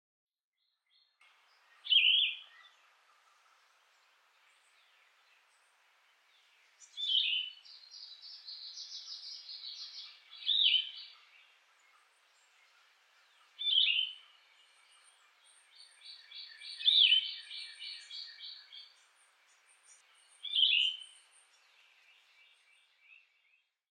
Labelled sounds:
Yellow-throated Vireo (Vireo flavifrons)
- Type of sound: song
- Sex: male
- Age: adult
- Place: Skidaway Island, Chatham County, GA USA, United States
- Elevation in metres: 0
- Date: 2021-05-16 13:30
- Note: This one was fairly close (30-35m) \fromthe microphone. Not always possible with this species